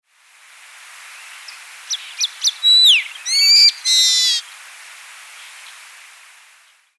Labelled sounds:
Long-tailed Meadowlark (Leistes loyca)
- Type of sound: song
- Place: Reserva Yerba Loca, Region Metropolitana, Chile
- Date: 2003-10-14